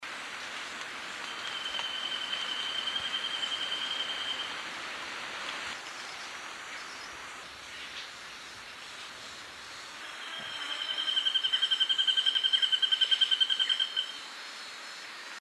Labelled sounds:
Red-stained Woodpecker (Veniliornis affinis)
- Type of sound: song
- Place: Estação Ecológica de Murici, Murici, Alagoas, Brazil
- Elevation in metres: 580
- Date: 2002-10-12 08:50